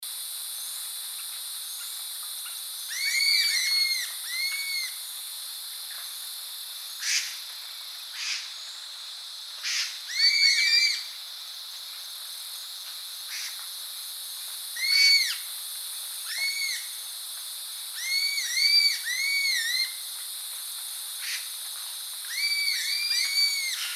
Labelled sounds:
Yellowish Bulbul (Hypsipetes everetti)
- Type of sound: call
- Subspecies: everetti
- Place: Near waterfall trail, Samar National Park, Eastern Visayas, Philippines
- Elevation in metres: 190
- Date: 2020-02-21 10:38
- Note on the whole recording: Same bird as XC616506